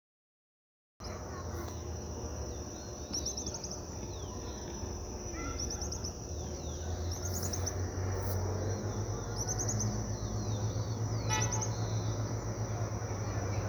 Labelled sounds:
Tropical Kingbird (Tyrannus melancholicus)
- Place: Manizales, Manizales, Caldas, Colombia
- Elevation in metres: 2100
- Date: 2023-09-10 17:57
- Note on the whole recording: Se normalizó la grabación con Ocenaudio, del canto del ave, se normalizó a -3 dB, y los metadatos a -10 dB; se adicionó un segundo de silencio al inicio de la grabación y entre los metadatos y el canto del individuo; individuo visto sobre cuerdas eléctricas de poste de luz, pecho amarillo, dorso negro